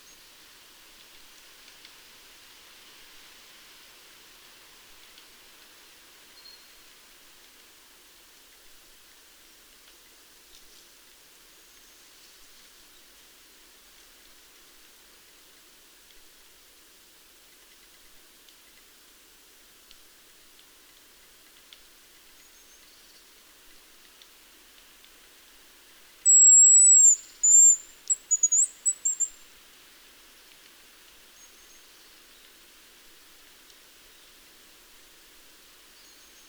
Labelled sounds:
Hazel Grouse (Tetrastes bonasia)
- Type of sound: song